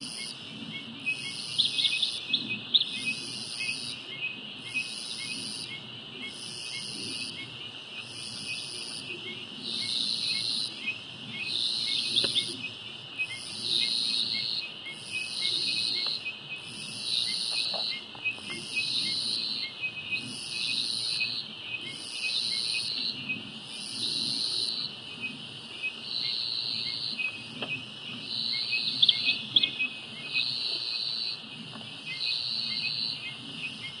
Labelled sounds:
Long-trained Nightjar (Macropsalis forcipata)
- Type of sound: flight call, song
- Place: Campo Belo do Sul, Santa Catarina, Brazil
- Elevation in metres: 900
- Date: 2012-02-06 21:42